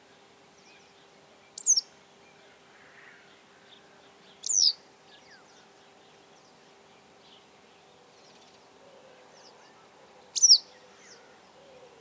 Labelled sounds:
Western Yellow Wagtail (Motacilla flava)
- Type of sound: call